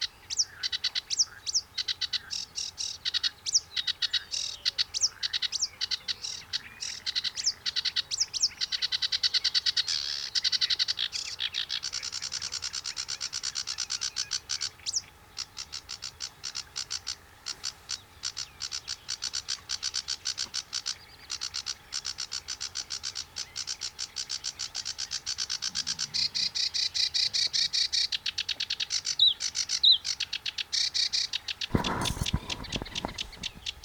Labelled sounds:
Sedge Warbler (Acrocephalus schoenobaenus)
- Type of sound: song